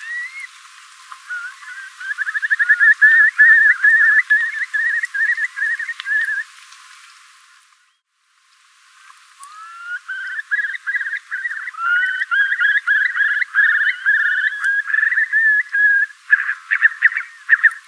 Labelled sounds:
Eurasian Curlew (Numenius arquata)